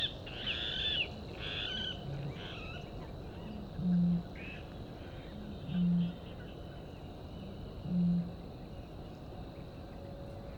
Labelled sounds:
Eurasian Bittern (Botaurus stellaris)
- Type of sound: song
- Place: Observatoire de la Réserve Naturelle de l'Estuaire de la Seine (near Gonfreville-l'Orcher), Seine-Maritime, Normandie, France
- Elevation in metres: 10
- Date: 2022-04-27 06:19